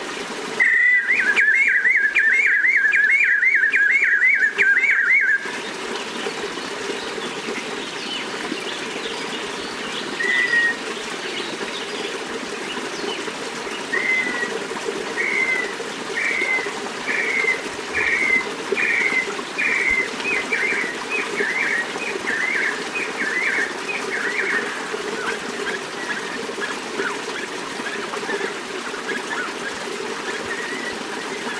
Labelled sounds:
Singing Quail (Dactylortyx thoracicus)
- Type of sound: call
- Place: Quetzal Camp, El Triunfo, Chiapas, Mexico
- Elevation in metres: 2000
- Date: 2015-01-25 09:00